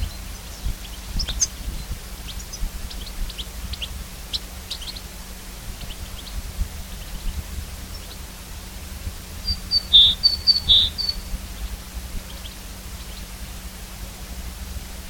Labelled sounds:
European Goldfinch (Carduelis carduelis)